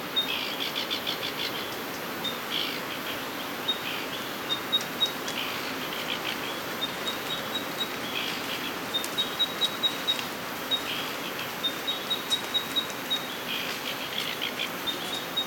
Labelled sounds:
Sharpe's Akalat (Sheppardia sharpei)
- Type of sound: alarm call